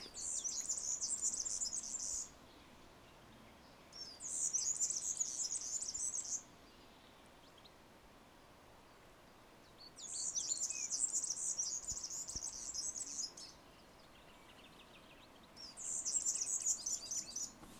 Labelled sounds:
European Serin (Serinus serinus)
- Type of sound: song
- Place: Örbyhus slott, Tierp Municipality, Uppsala län, Sweden
- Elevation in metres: 40
- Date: 2018-05-27 12:30
- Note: rbyhus, an English park and a small garden with apple trees, its favorite place